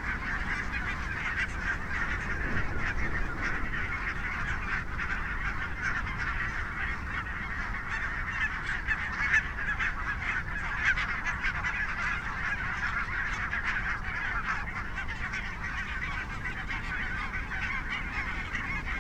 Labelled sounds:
Barnacle Goose (Branta leucopsis)